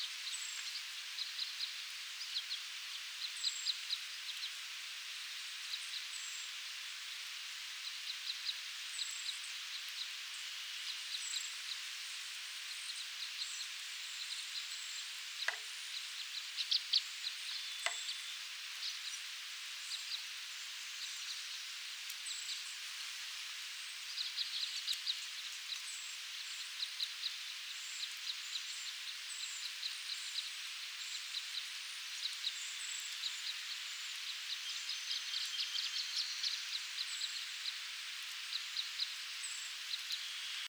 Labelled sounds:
Red Crossbill (Loxia curvirostra)
- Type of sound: call